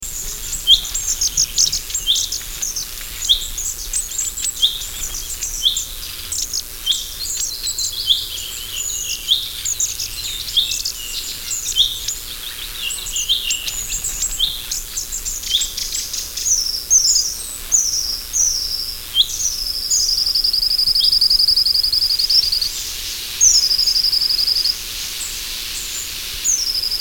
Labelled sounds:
Long-tailed Tit (Aegithalos caudatus)
- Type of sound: call
- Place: Båtfors, Uppland, Sweden
- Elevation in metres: 0
- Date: 1991-07-06 06:30
- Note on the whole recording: Calls and song